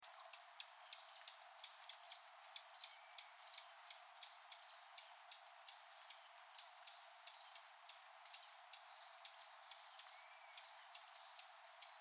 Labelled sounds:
Long-tailed Sabrewing (Pampa excellens)
- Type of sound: alarm call, call
- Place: La Esmeralda, Santa María Chimalapa, Oaxaca, Mexico
- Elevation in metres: 120
- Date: 2021-12-19 10:00